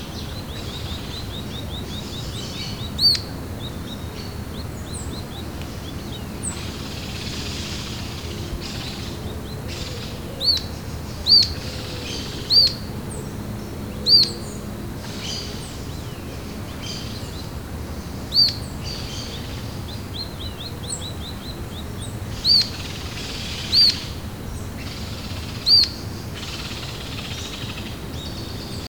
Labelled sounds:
Rough-legged Tyrannulet (Phyllomyias burmeisteri)
- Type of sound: call